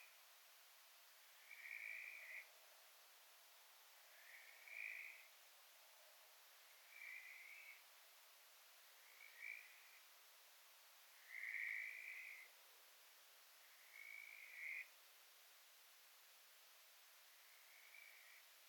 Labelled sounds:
Western Barn Owl (Tyto alba)
- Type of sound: song